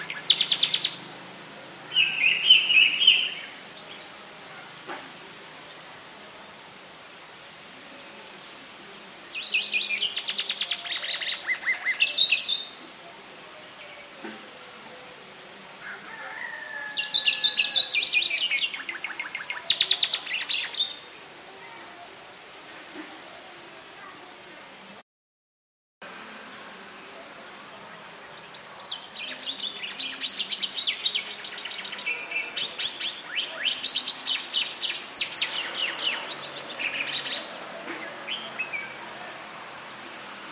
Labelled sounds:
White-browed Wagtail (Motacilla maderaspatensis)
- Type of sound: song
- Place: Kumbharoshi, Pratapgad, India
- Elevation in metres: 750
- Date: 2011-03-18 16:35